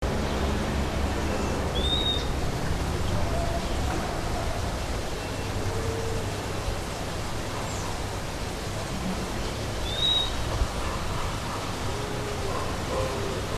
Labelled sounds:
Southern Beardless Tyrannulet (Camptostoma obsoletum)
- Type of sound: call
- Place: Argentina Eldorado, Misiones, Argentina
- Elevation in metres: 200
- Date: 2012-07-24